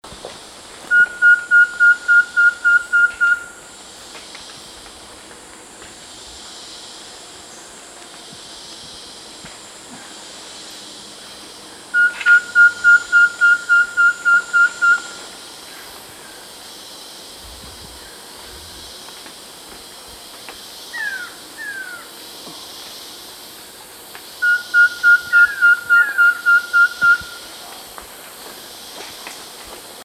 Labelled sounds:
Central American Pygmy Owl (Glaucidium griseiceps)
- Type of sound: song
- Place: La Selva, Sarapiqui, Heredia, Costa Rica
- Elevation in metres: 70
- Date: 2019-07-19 07:30